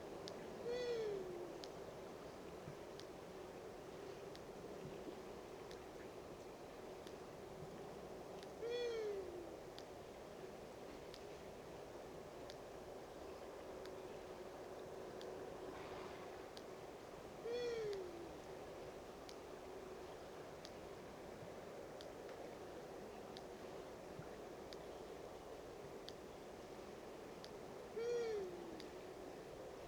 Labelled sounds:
Long-eared Owl (Asio otus)
- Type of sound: song
- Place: Villepreux, Yvelines, Île-de-France, France
- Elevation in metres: 80
- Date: 2020-04-01 02:30